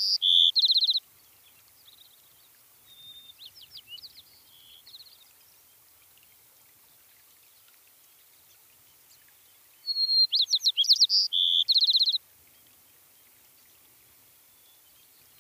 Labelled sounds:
White-crowned Sparrow (Zonotrichia leucophrys)
- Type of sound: song